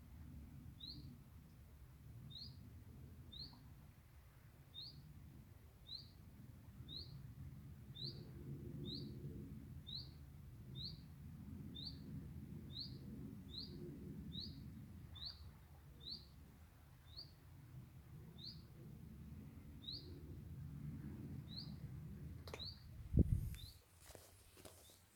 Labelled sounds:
Common Chiffchaff (Phylloscopus collybita)
- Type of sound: call